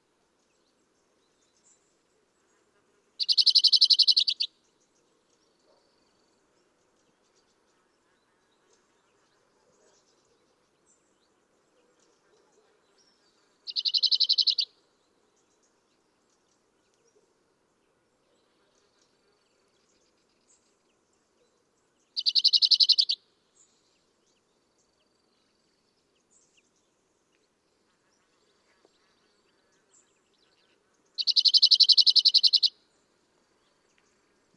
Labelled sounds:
Cirl Bunting (Emberiza cirlus)
- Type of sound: song